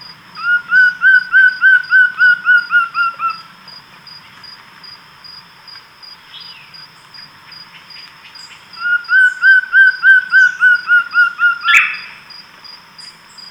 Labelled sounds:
Plumbeous Antvireo (Dysithamnus plumbeus)
- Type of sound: song